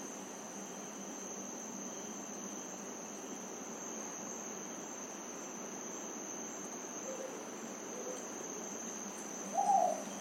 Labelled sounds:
African Wood Owl (Strix woodfordii)
- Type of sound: call